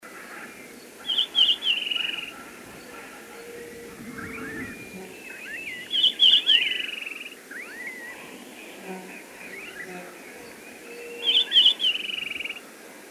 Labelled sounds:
Ashy-headed Greenlet (Hylophilus pectoralis)
- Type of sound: song
- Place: Transpantaneira south of Pixaim, MT, Brazil
- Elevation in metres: 110
- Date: 2000-09-19 09:00
- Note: Cerrado